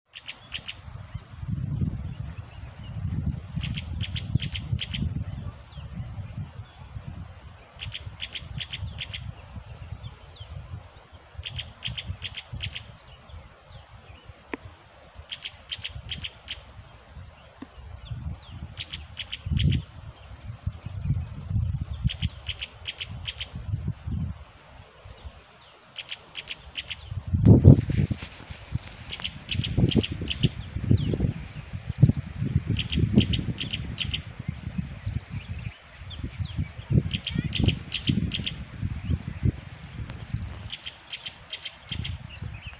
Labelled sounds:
Grey-backed Camaroptera (Camaroptera brevicaudata)
- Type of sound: song
- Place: Mandegee farm, oloitoktok, Kenya
- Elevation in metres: 1500
- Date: 2020-11-15 12:04
- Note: bird heard in higher branches of a thorny tree